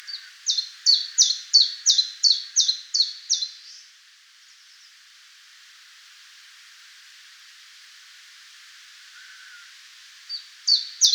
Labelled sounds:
Common Chiffchaff (Phylloscopus collybita)
- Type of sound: song
- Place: Great Britain, Bedford, England, United Kingdom
- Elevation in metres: 70
- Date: 2019-04-05 13:00